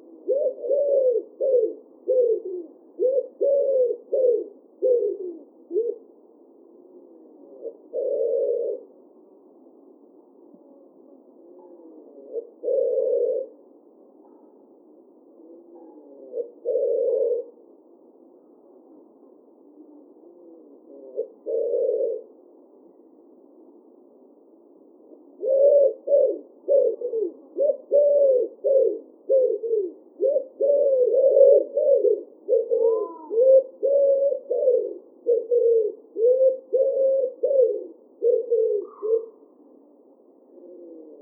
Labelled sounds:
Common Wood Pigeon (Columba palumbus)